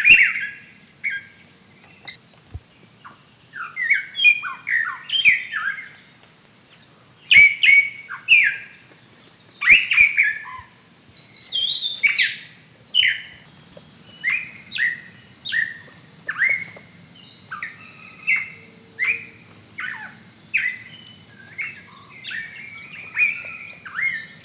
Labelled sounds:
Blue-and-white Mockingbird (Melanotis hypoleucus)
- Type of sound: song
- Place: Canyon del Sumidero, Chiapas, Mexico
- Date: 2003-04-15 07:00
- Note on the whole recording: ID certainty 100%. (Archiv. tape 167 side A track 24 seq. A)